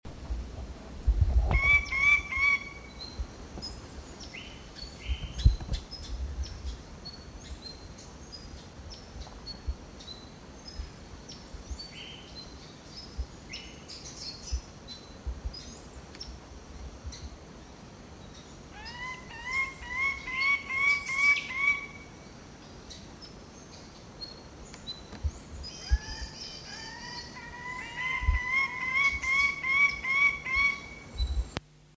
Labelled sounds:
Cinnamon-browed Melidectes (Melidectes ochromelas)
- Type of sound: song?
- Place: Lake Habbema trek, Snow Mountains, Papua, Indonesia
- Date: 2002-06-17 09:00